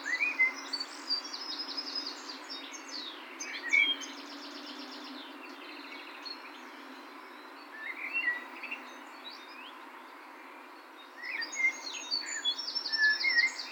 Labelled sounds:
Common Blackbird (Turdus merula)